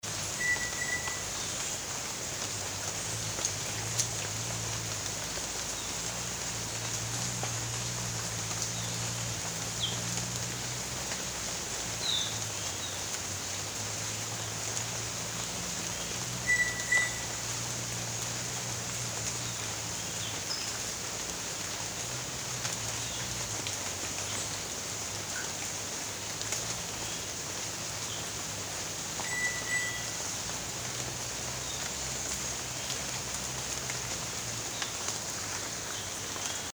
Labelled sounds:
Rufous-breasted Antthrush (Formicarius rufipectus)
- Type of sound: song
- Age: adult
- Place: Aguacaliente o San Francisco District (near Muñeco), Provincia de Cartago, Costa Rica
- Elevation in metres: 1500
- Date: 2021-05-08 12:43